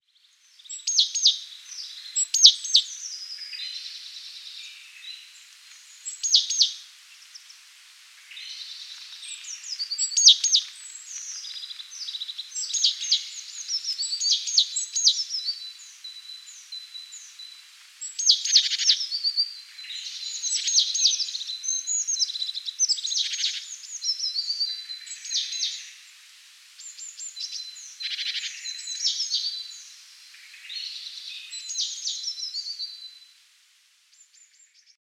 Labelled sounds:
Great Tit (Parus major)
- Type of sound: alarm call, call, song
- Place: Sippola, Kouvola, Kymenlaakso, Finland
- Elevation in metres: 50
- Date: 2021-03-21 07:45